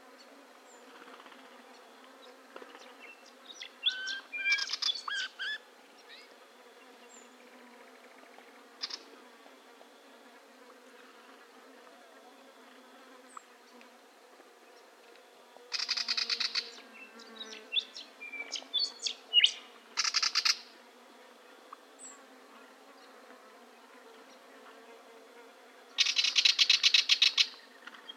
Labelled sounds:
Willie Wagtail (Rhipidura leucophrys)
- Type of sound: call